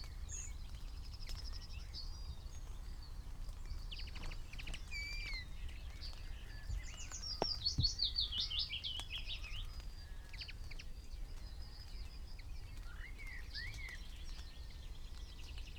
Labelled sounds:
Willow Warbler (Phylloscopus trochilus)
- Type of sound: song